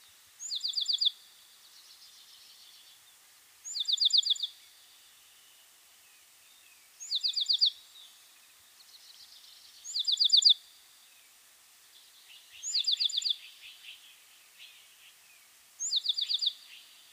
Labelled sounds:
Bewick's Wren (Thryomanes bewickii)
- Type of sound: song